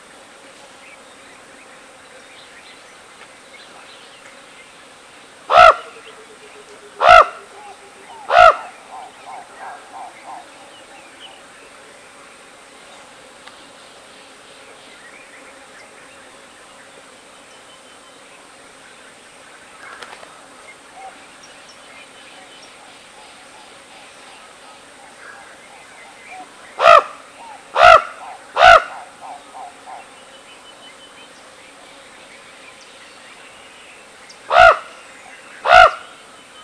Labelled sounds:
White-necked Raven (Corvus albicollis)
- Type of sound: call